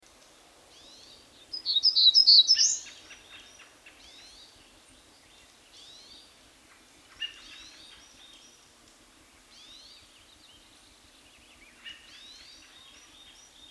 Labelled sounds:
Black-throated Grey Warbler (Setophaga nigrescens)
- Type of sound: song
- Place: Newton Heights, Victoria, British Columbia, Canada
- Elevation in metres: 110
- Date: 2019-05-13 10:00